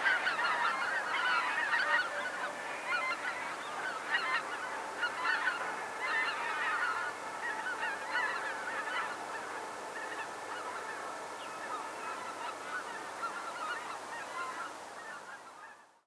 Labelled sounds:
Greater White-fronted Goose (Anser albifrons)
- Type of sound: nocturnal flight call